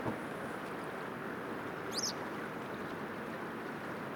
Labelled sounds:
Western Yellow Wagtail (Motacilla flava)
- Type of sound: call
- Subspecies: iberiae
- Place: Tamri, Agadir-Ida-Ou Tanane Province, Souss-Massa, Morocco
- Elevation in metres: 0
- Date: 2022-03-02 11:00